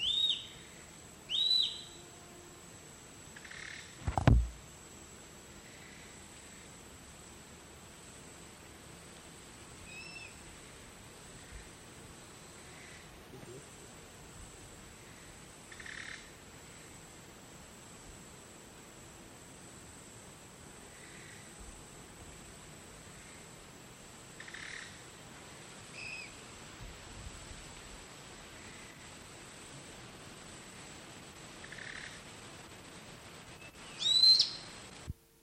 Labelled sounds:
Zimmer's Flatbill (Tolmomyias assimilis)
- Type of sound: song